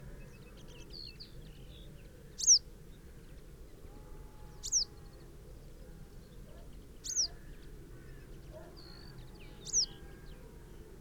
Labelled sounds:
Western Yellow Wagtail (Motacilla flava)
- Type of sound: flight call
- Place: Ryedale District (near West Lutton), North Yorkshire, England, United Kingdom
- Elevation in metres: 120
- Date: 2014-07-16 06:24
- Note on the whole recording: Yellow wagtail flight call ... not filtered ... parabolic ... background noise(s)